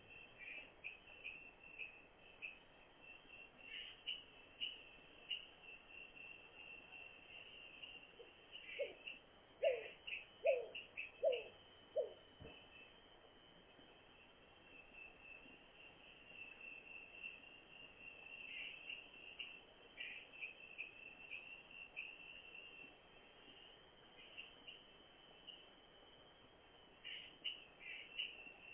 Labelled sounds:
Mottled Owl (Strix virgata)
- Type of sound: song